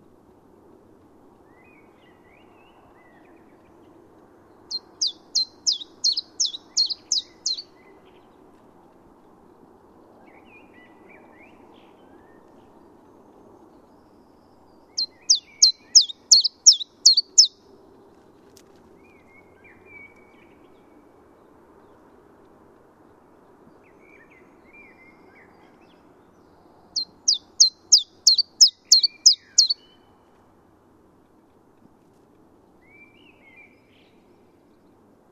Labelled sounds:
Common Chiffchaff (Phylloscopus collybita)
- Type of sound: song